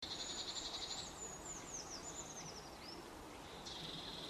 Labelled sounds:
Eurasian Treecreeper (Certhia familiaris)
- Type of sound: song
- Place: Rhein-Neckar-Kreis (near Heidelberg), Karlsruhe, Baden-Württemberg, Germany
- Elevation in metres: 440
- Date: 2018-05-11 15:50